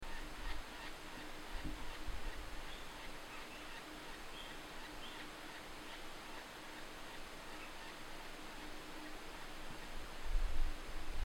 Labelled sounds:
Regent Parrot (Polytelis anthopeplus)
- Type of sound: begging call
- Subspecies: monarchoides
- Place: Lake Hattah, Hattah-Kulkyne National Park, Victoria, Australia
- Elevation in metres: 50
- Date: 2016-08-13 11:45